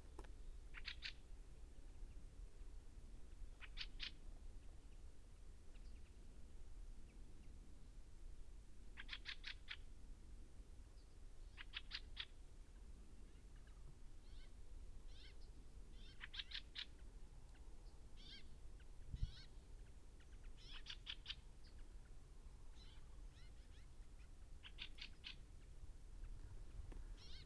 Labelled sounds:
Fieldfare (Turdus pilaris)
- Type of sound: call